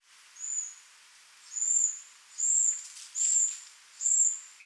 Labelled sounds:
Yellow-olive Flatbill (Tolmomyias sulphurescens)
- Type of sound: song
- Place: Pooks Hill Lodge (near Springfield), Cayo District, Belize
- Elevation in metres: 90
- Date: 2023-04-20 10:43